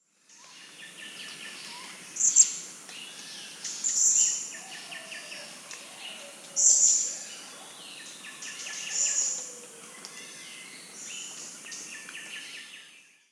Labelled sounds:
Vernal Hanging Parrot (Loriculus vernalis)
- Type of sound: flight call
- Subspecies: vernalis
- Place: Thi Nuey Station, Thung Yai Naresuan Wildlife Sanctuary, Thailand
- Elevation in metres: 800
- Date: 2017-12-08 08:30